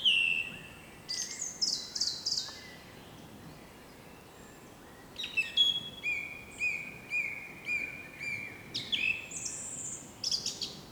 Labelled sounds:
Song Thrush (Turdus philomelos)
- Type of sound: song